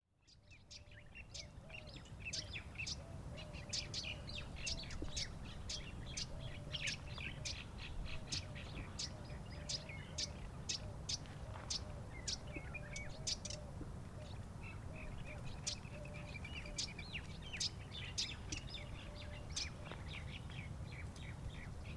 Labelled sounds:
Plain Leaf Warbler (Phylloscopus neglectus)
- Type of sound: call
- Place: Lulu Island, Abu Dhabi, United Arab Emirates
- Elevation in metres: 0
- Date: 2020-12-23 10:30
- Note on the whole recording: Wintering bird calling from tall, dense ghaf tree. Also Common Myna, Eurasian Collared Dove